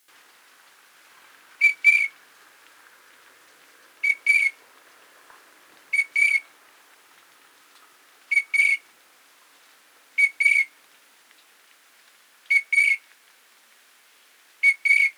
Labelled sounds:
Equatorial Antpitta (Grallaria saturata)
- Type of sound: song